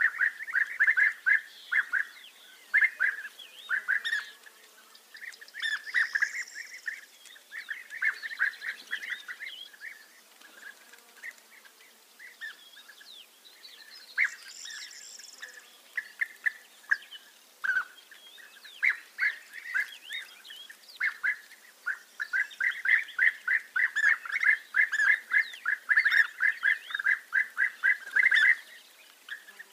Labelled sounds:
European Bee-eater (Merops apiaster)